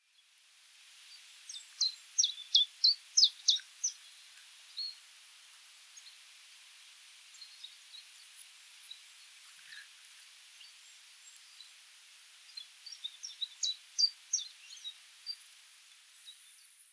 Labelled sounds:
Common Chiffchaff (Phylloscopus collybita)
- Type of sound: song
- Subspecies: collybita
- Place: Kempsey, Worcestershire, England, United Kingdom
- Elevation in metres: 20
- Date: 2021-12-30 10:45
- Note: Subdued song by a wintering bird